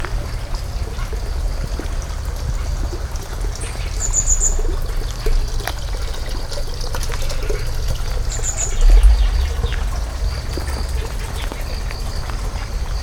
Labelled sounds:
Grey Wagtail (Motacilla cinerea)
- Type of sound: call
- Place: Xiaosi Hall [New Taipei City Bus], New Taipei City, Taiwan
- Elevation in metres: 20
- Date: 2023-01-14 09:04